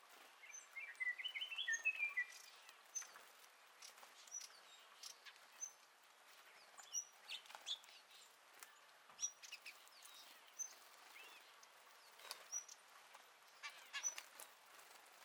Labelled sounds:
Scott's Oriole (Icterus parisorum)